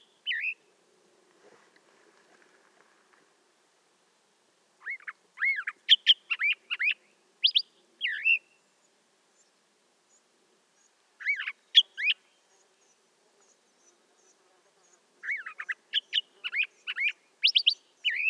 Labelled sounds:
Curve-billed Thrasher (Toxostoma curvirostre)
- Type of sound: song